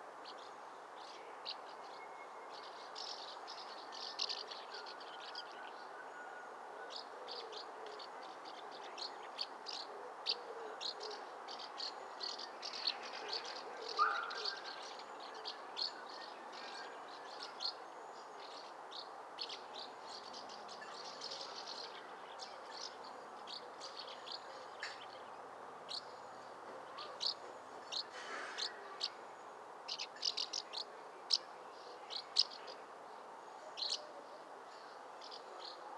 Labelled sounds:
Common House Martin (Delichon urbicum)
- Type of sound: flight call